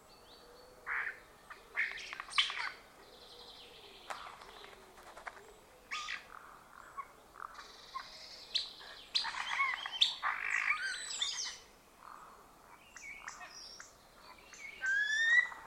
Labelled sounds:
Common Starling (Sturnus vulgaris)
- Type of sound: song